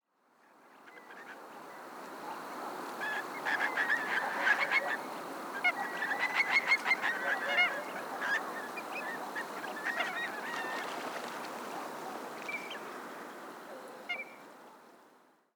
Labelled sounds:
Hudsonian Whimbrel (Numenius hudsonicus)
- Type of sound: call
- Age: adult
- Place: Humedal de Mantagua, Valparaiso, Región de Valparaíso, Chile
- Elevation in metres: 10
- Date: 2022-04-09 17:30
- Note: 220409_014 - Zarapito (Whispers calls).wav